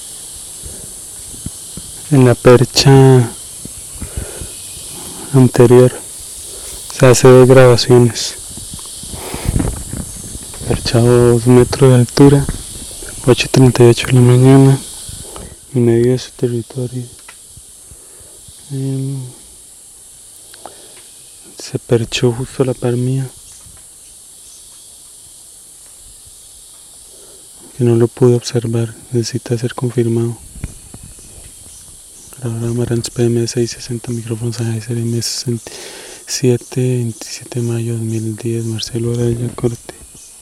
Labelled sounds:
Long-billed Hermit (Phaethornis longirostris)
- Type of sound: song